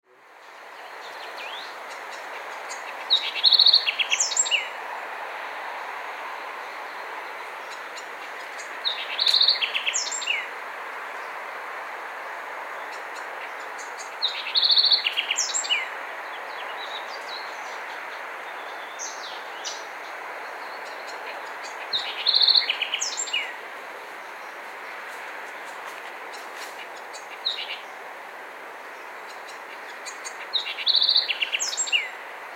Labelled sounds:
House Wren (Troglodytes aedon)
- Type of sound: song, subsong
- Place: Sisal, Hunucmá, Yucatán, Mexico
- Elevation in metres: 0
- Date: 2019-12-31 08:30